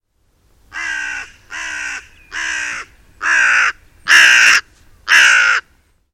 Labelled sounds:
Hooded Crow (Corvus cornix)
- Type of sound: song
- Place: Vadso, Vadsø, Finnmark, Norway
- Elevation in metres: 30
- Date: 2018-06-09 07:00